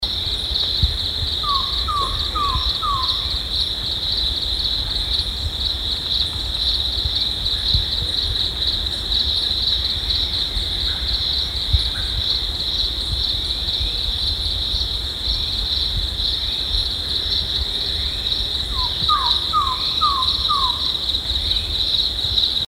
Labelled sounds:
Makira Honeyeater (Meliarchus sclateri)
- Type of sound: call
- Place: Baranaigasi Ridge, Makira, Solomon Islands
- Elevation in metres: 900
- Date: 2006-11-30 05:20
- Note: Not seen. Tape ref. B 62-66